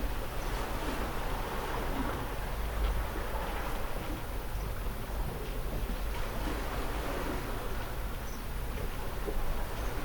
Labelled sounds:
Mediterranean Flycatcher (Muscicapa tyrrhenica)
- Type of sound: call